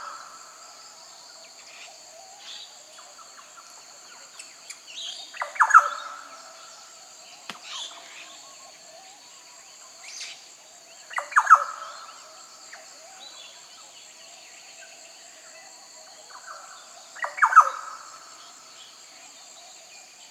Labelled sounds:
Green Oriole (Oriolus flavocinctus)
- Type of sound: song